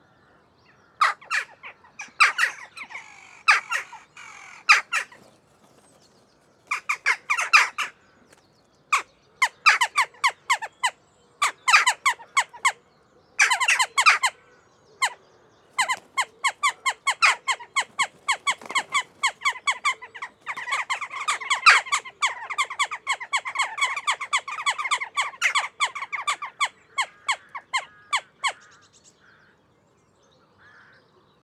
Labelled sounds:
Western Jackdaw (Coloeus monedula)
- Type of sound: call
- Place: Hessay, York, England, United Kingdom
- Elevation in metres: 20
- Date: 2024-03-30 06:00